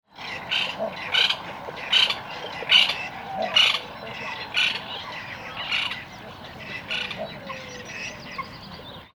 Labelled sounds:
White-winged Tern (Chlidonias leucopterus)
- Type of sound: flight call
- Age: adult
- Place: Gmina Urszulin, Powiat włodawski, lubelskie, Poland
- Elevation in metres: 170
- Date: 2020-05-03 10:30